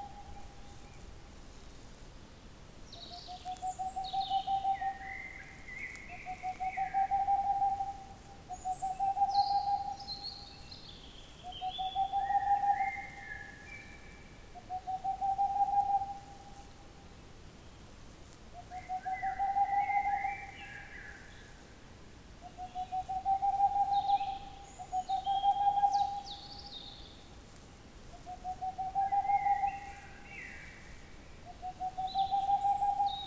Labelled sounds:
Boreal Owl (Aegolius funereus)
- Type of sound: song